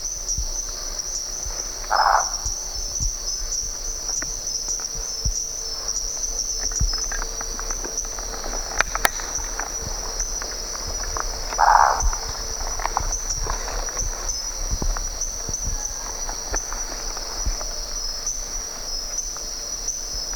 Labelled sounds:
Moluccan Scops Owl (Otus magicus)
- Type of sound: call
- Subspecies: albiventris
- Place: Flores, Raren, Indonesia
- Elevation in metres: 450
- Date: 1997-08-13 20:00